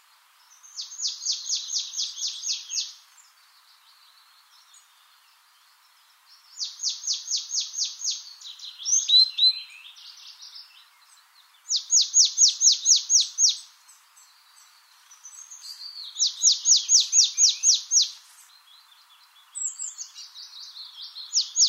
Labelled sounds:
Marsh Tit (Poecile palustris)
- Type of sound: song